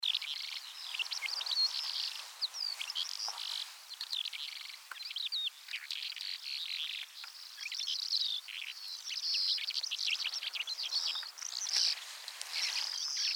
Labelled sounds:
Calandra Lark (Melanocorypha calandra)
- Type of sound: call, song
- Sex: male
- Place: Shirvan National Park, Azerbaijan
- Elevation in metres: -30
- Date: 2022-03-02 09:30